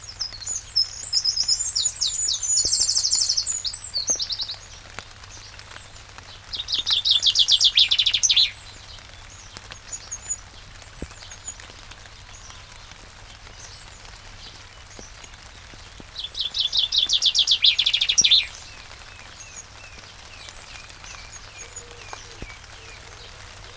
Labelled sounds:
Common Chaffinch (Fringilla coelebs)